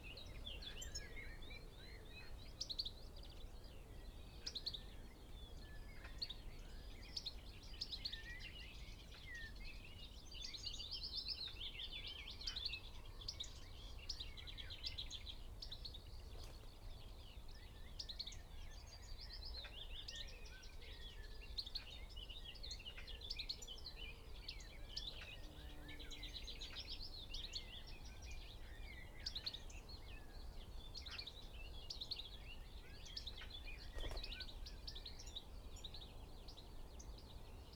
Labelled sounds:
Willow Warbler (Phylloscopus trochilus)
- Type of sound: song